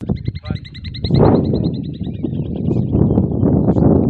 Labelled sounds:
Eastern Grey Woodpecker (Dendropicos spodocephalus)
- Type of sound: call
- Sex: male
- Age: adult
- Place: Oldonyosambu, Arusha, Tanzania
- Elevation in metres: 1800
- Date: 2020-12-17 11:52